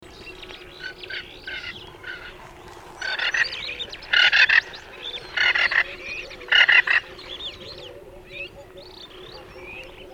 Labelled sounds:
Yellow-necked Spurfowl (Pternistis leucoscepus)
- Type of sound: call
- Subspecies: leucoscepus
- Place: Soda Plain, Ethiopia
- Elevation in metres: 1500
- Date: 2015-01-06 06:40
- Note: calls from two bird flushing off a well grazed grassland with a mix of bushes and short trees